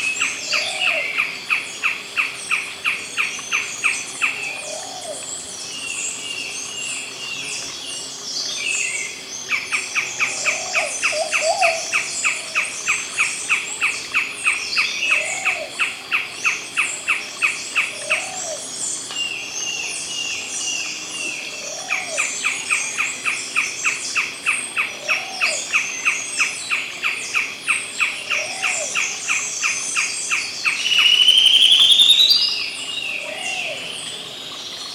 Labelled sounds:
White-crowned Tapaculo (Scytalopus atratus)
- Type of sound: song